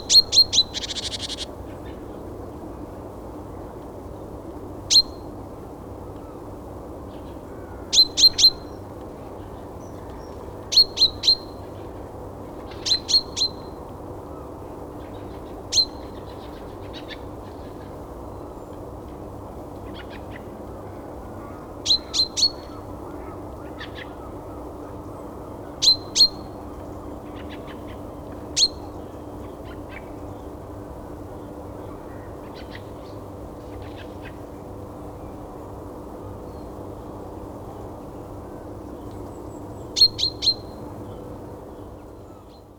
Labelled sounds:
Great Tit (Parus major)
- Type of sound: call